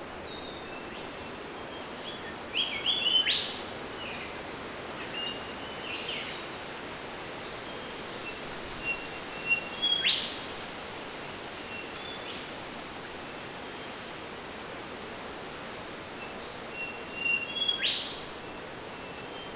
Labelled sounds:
Australian Golden Whistler (Pachycephala pectoralis)
- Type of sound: call